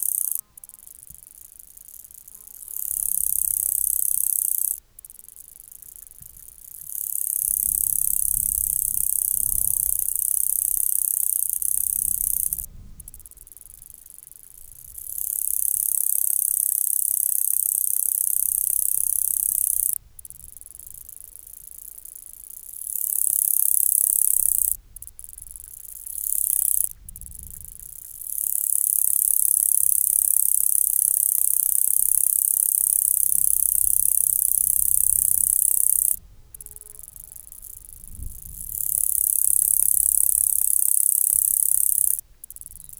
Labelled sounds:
Heath Bushcricket (Gampsocleis glabra)
- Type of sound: calling song